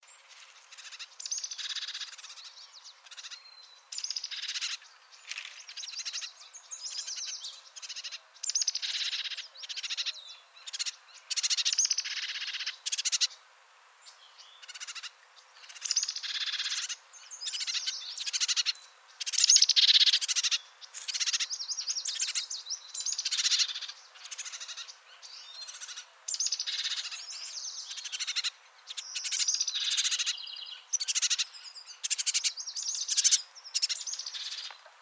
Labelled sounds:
Bridled Titmouse (Baeolophus wollweberi)
- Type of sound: call
- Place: Patagonia Lake State Park, AZ, United States
- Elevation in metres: 1200
- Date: 2015-03-23 08:00